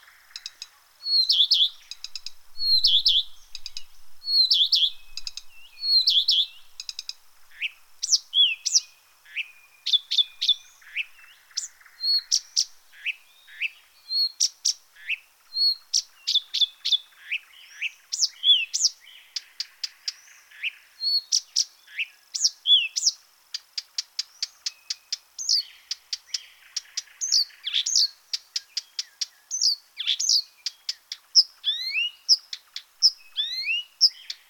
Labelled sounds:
Blyth's Reed Warbler (Acrocephalus dumetorum)